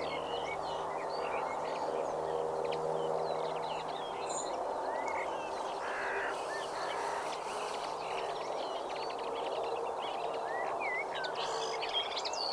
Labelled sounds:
Common Linnet (Linaria cannabina)
- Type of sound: song